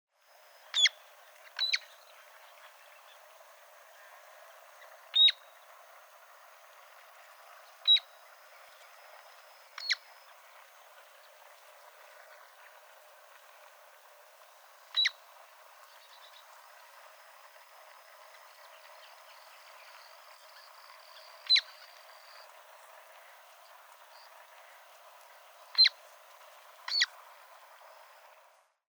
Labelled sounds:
Semipalmated Plover (Charadrius semipalmatus)
- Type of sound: call
- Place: Biolab Road, Canaveral National Seashore, Brevard County, Florida, United States
- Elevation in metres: 0
- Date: 2013-09-15 07:37